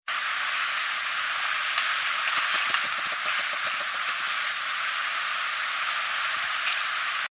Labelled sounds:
Green-and-black Fruiteater (Pipreola riefferii)
- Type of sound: song
- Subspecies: riefferii
- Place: RNN El Loro Orejiamarillo, Jardin, Antioquia, Colombia
- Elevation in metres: 2850
- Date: 2013-07-22